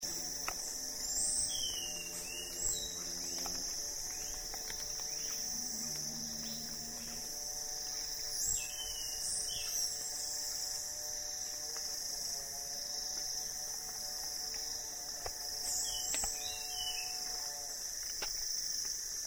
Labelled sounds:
Red-and-black Thrush (Geokichla mendeni)
- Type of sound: song
- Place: north of Kawalu, Peleng (site 1), Indonesia
- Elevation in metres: 80
- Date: 2011-06-25 06:40